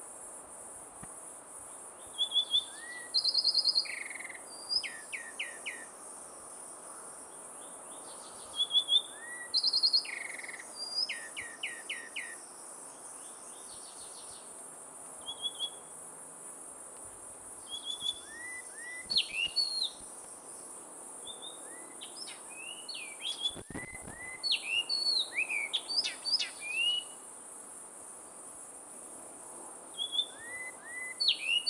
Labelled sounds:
Mountain Yellow Warbler (Iduna similis)
- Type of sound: song